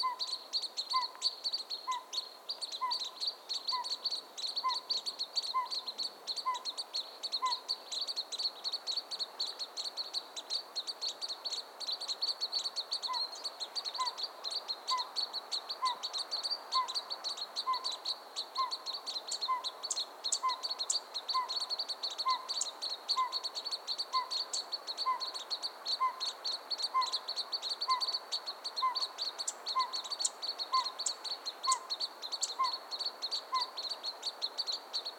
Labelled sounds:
Northern Pygmy Owl (Glaucidium californicum)
- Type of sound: song